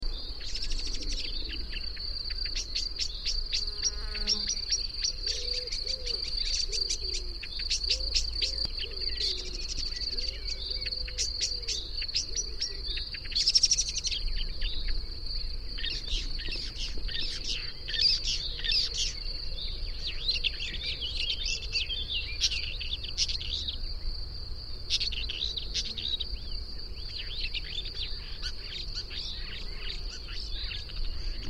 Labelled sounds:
Red-backed Shrike (Lanius collurio)
- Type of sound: song
- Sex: male
- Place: Évosges, Ain, Auvergne-Rhône-Alpes, France
- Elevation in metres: 850
- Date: 2019-05-31 08:30